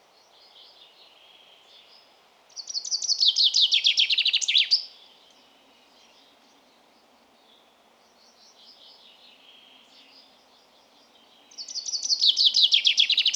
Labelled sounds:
Common Chaffinch (Fringilla coelebs)
- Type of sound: song